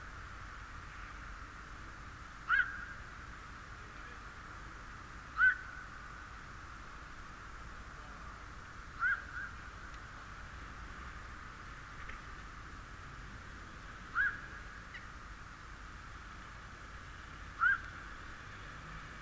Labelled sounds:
Black-crowned Night Heron (Nycticorax nycticorax)
- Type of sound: nocturnal flight call